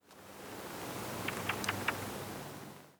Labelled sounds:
Ring Ouzel (Turdus torquatus)
- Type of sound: call
- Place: Lacaune, Tarn, Occitanie, France
- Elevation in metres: 1200
- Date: 2017-10-20 17:45